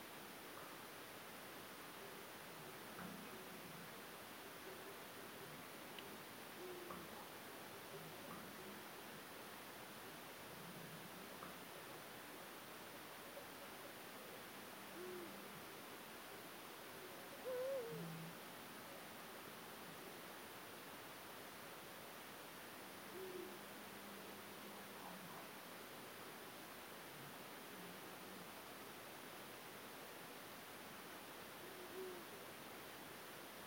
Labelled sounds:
Eurasian Eagle-Owl (Bubo bubo)
- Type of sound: song